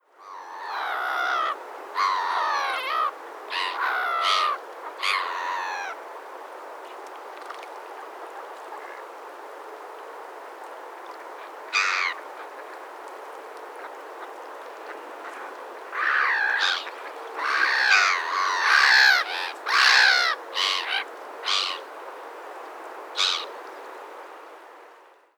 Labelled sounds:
Black-headed Gull (Chroicocephalus ridibundus)
- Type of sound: call, flight call
- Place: Tychy, Tychy, śląskie, Poland
- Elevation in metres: 260
- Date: 2019-11-24 15:00
- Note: City park with ponds, birds sitting on the water, high pass filter 350 Hz 48 dB, ZOOM H1n